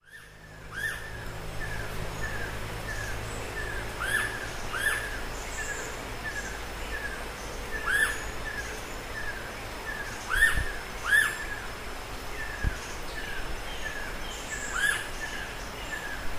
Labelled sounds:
Hooded Pitta (Pitta sordida)
- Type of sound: call
- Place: Near Sabang, Palawan, Philippines
- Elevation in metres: 90
- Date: 2014-07-23 06:30